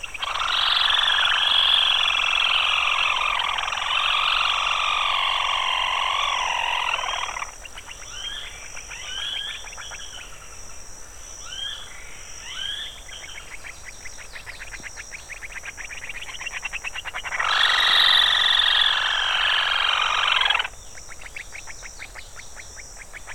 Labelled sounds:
Rufous-sided Crake (Laterallus melanophaius)
- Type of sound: song